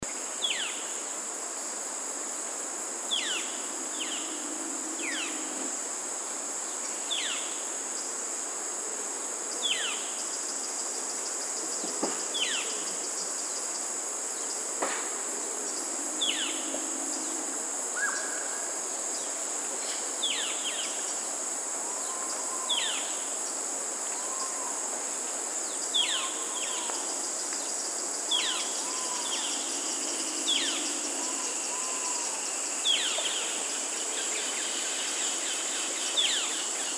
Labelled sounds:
Metallic Starling (Aplonis metallica)
- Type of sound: call
- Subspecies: metallica
- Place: north of Weda Resort, Central Halmahera, North Maluku (approx location), Indonesia
- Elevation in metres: 120
- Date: 2014-08-26 12:21